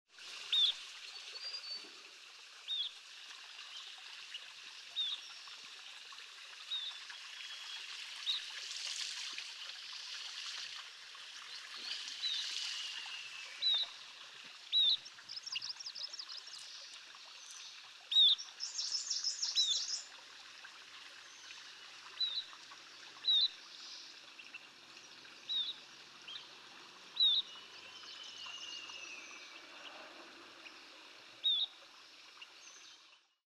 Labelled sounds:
Blue-winged Minla (Actinodura cyanouroptera)
- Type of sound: call
- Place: Shilong - Cherrapunjee rd, Meghalaya, India
- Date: 2018-03-27 08:00